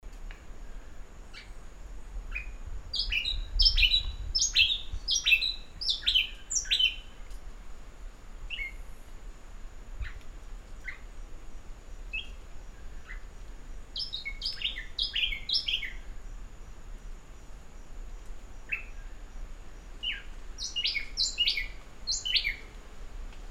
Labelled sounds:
Riverside Wren (Cantorchilus semibadius)
- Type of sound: song
- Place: Carate, Osa, Puntarenas, Costa Rica
- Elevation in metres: 220
- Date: 2011-02-24 12:05